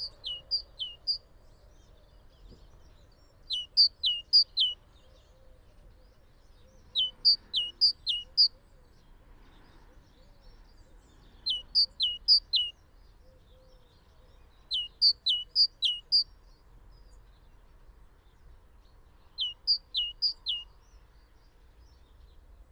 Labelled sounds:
Great Tit (Parus major)
- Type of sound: call